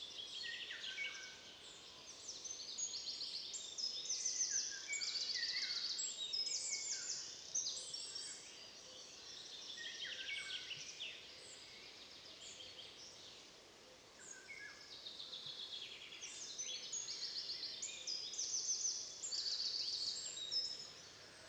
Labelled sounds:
Eurasian Golden Oriole (Oriolus oriolus)
- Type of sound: song